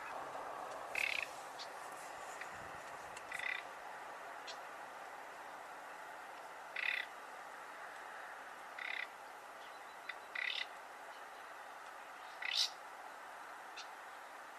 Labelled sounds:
Common Nightingale (Luscinia megarhynchos)
- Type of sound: alarm call